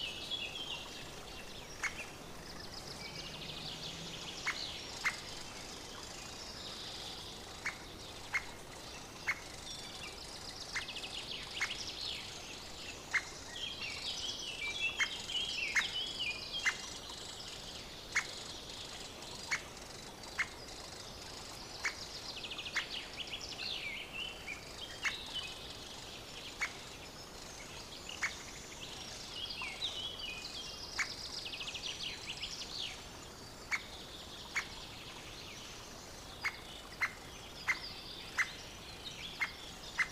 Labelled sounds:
Eurasian Three-toed Woodpecker (Picoides tridactylus)